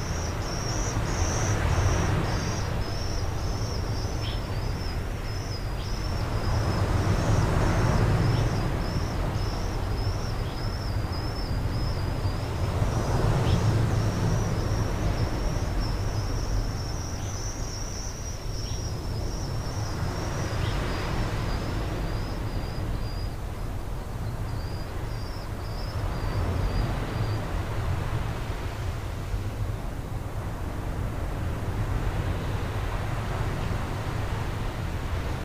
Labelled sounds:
White-rumped Swift (Apus caffer)